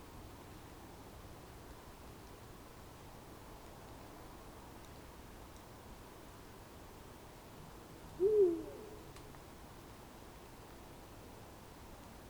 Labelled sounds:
Eurasian Eagle-Owl (Bubo bubo)
- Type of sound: song